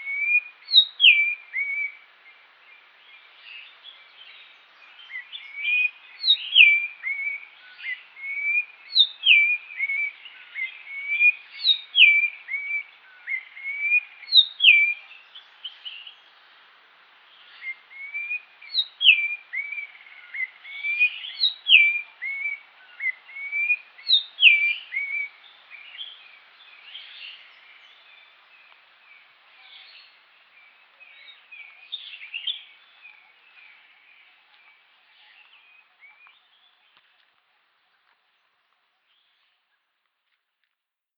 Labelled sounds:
Oriole Warbler (Hypergerus atriceps)
- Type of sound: song